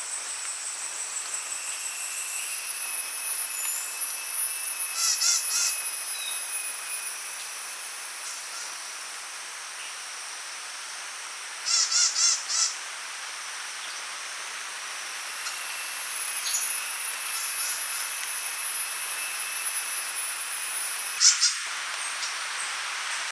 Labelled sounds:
Visayan Blue Fantail (Rhipidura samarensis)
- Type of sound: call